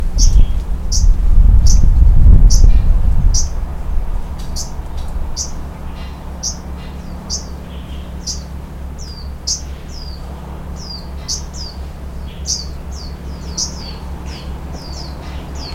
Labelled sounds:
Arctic Warbler (Phylloscopus borealis)
- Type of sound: call
- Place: Yehliu IBA, Taiwan
- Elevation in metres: 40
- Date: 2015-11-09 09:00